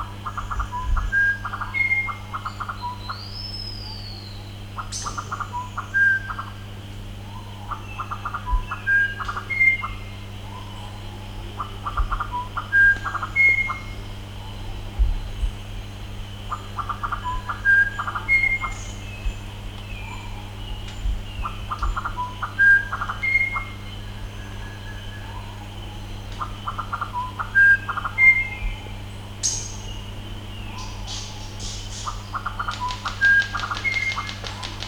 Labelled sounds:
Song Wren (Cyphorhinus phaeocephalus)
- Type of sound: song